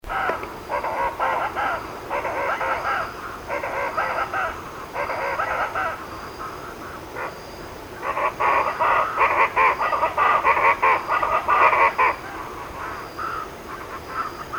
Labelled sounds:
Chaco Chachalaca (Ortalis canicollis)
- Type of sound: song, dawn 'songs'
- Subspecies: pantanalensis
- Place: Fazenda das Araras, Ruta Transpantaneira, Pocone, Mato Grosso, Brazil
- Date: 1992-02-18